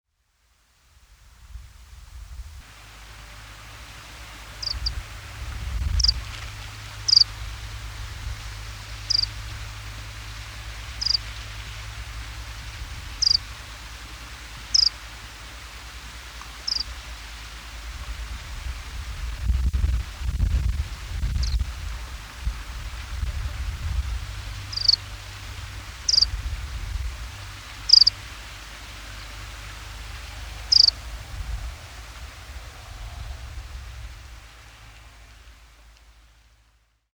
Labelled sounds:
Merida Wren (Cistothorus meridae)
- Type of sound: song
- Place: Pico de Aguila, Merida, Venezuela
- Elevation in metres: 3900
- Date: 2006-11-06 8:30